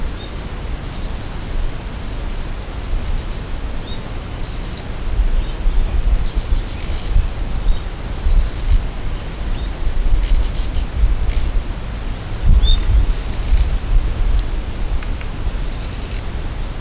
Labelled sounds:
Common Nightingale (Luscinia megarhynchos)
- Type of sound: alarm call
- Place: Biscarrosse, Landes, Aquitaine, France
- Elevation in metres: 20
- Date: 2015-06-01 11:30
- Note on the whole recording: Very poor quality due to very noisy background for this alarm call by Luscinia megarhynchos. The sound was coming from low above the water in thick marshy vegetation. Impossible to see the bird and we did not insist. It was the same bird that here: XC247463